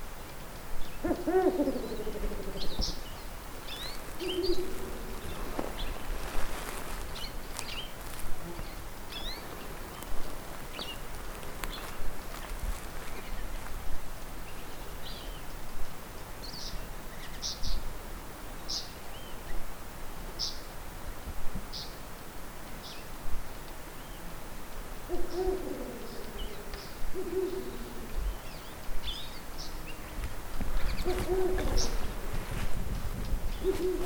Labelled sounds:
Lesser Horned Owl (Bubo magellanicus)
- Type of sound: song